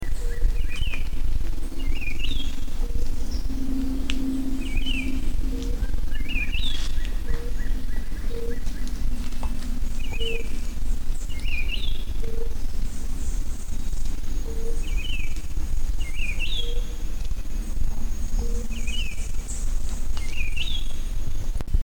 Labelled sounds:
Buff-throated Saltator (Saltator maximus)
- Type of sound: song
- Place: Morro de Calzada, San Martin, Peru
- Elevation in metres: 1100
- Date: 2005-02-15 10:20